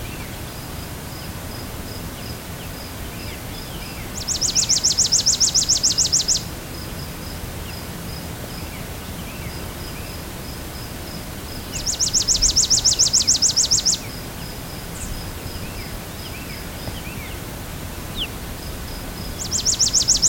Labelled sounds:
Chipping Sparrow (Spizella passerina)
- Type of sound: song